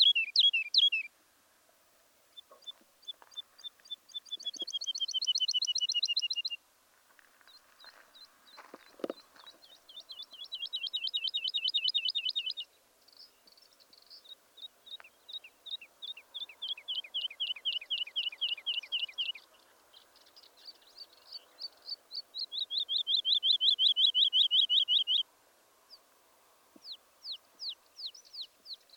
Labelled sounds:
Woodlark (Lullula arborea)
- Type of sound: song